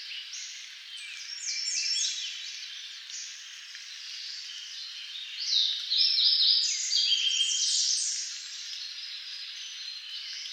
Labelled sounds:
Sooty Fox Sparrow (Passerella unalaschcensis)
- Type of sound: song